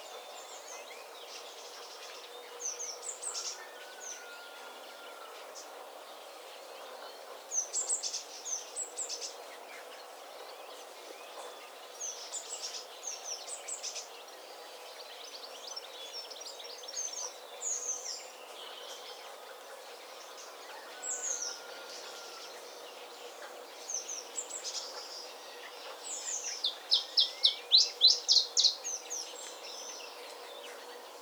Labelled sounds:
Iberian Chiffchaff (Phylloscopus ibericus)
- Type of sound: song